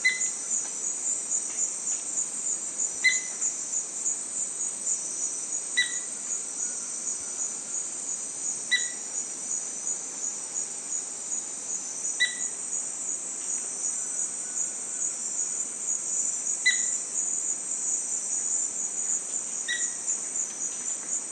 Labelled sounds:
Boat-billed Tody-Tyrant (Hemitriccus josephinae)
- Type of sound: call